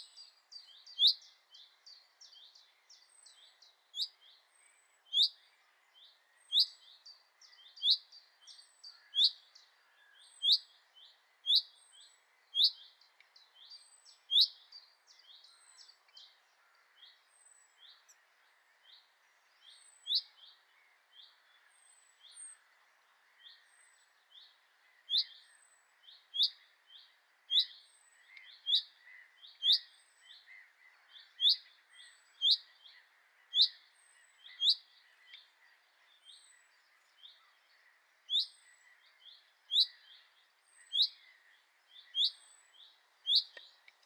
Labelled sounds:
Common Chiffchaff (Phylloscopus collybita)
- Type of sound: alarm call